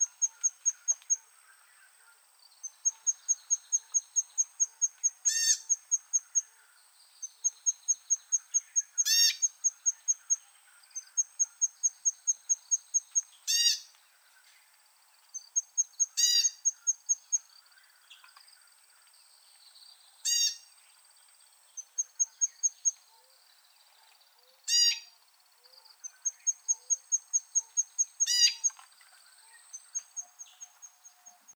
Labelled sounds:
Grey-backed Camaroptera (Camaroptera brevicaudata)
- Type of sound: call